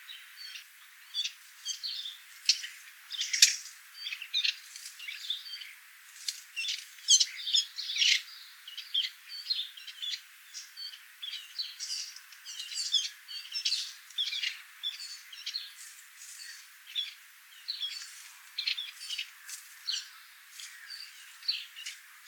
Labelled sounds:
Eurasian Blackcap (Sylvia atricapilla)